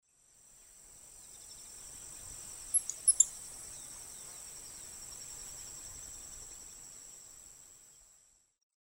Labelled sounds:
Crested Doradito (Pseudocolopteryx sclateri)
- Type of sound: song
- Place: Estancia El Potrero (alrededores Puerto Unzue), Gualeguaychu_Entre Rios, Argentina
- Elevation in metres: 30
- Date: 2008-11-25